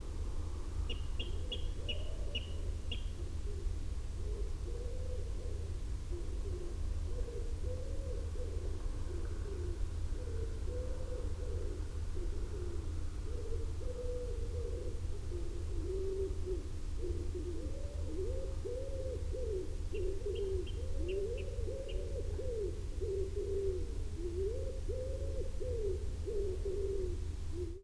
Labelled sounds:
Water Rail (Rallus aquaticus)
- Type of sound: flight call, nocturnal flight call
- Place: Knockabbey, Louth, County Louth, Ireland
- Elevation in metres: 40
- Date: 2023-03-04 02:30